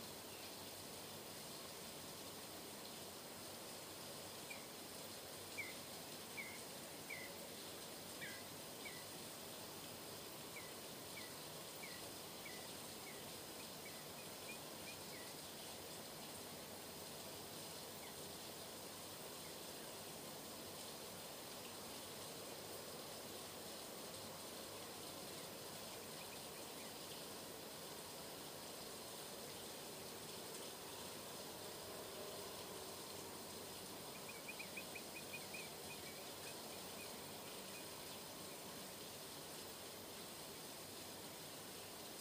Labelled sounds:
Eurasian Dotterel (Charadrius morinellus)
- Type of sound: nocturnal flight call
- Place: Aarberg BE, Switzerland
- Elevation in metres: 440
- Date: 2023-09-01 02:30
- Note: Probably a shorebird. Maybe a greenshank? Greenshank doesn't fit perfectly though, does it? I would appreciate help in identifying it